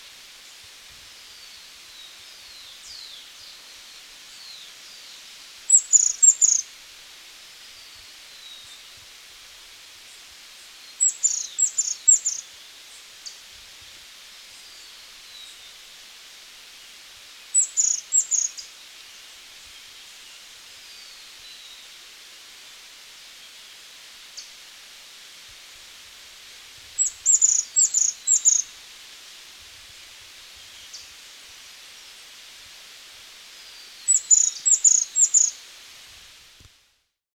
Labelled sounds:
Black-capped Tyrannulet (Phyllomyias nigrocapillus)
- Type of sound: song